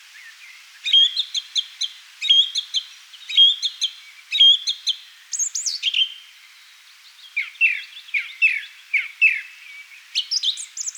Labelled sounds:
Song Thrush (Turdus philomelos)
- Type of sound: song
- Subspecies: philomelos
- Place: Kuligow, Mazowieckie region, Poland
- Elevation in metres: 90
- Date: 2012-05-13 11:15